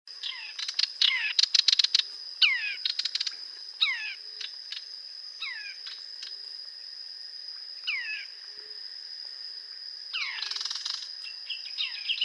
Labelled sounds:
Moustached Wren (Pheugopedius genibarbis)
- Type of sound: call, duet, song
- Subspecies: bolivianus
- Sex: female, male
- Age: adult
- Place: Refugio Volcanes, Samaipata, Florida, Santa Cruz Department, Bolivia
- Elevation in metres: 1000
- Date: 2021-11-23 06:29
- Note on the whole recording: low in bamboo understory on steep, forested slope; calls and a few song duets; interval shortened at 2:08, 3:19; some songs/duets after 1:24